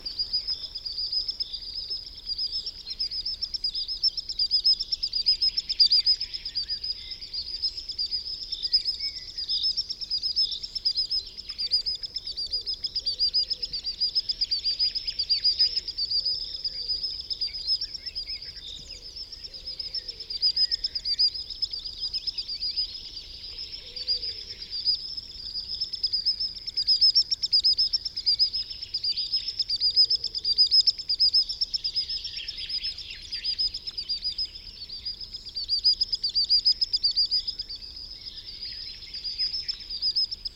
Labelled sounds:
Common Sandpiper (Actitis hypoleucos)
- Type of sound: song
- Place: Eriksberg, Maraviken, Karlshamn Municipality, Blekinge County, Sweden
- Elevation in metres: 0
- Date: 2019-05-22 17:00